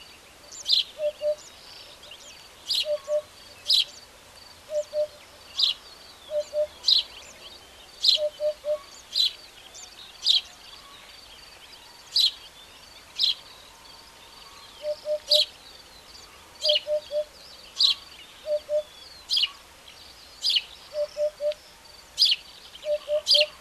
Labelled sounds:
Eurasian Hoopoe (Upupa epops)
- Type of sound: song